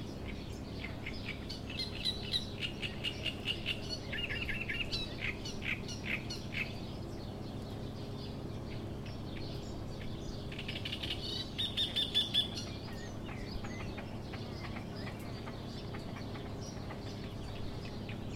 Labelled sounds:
Great Reed Warbler (Acrocephalus arundinaceus)
- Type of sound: song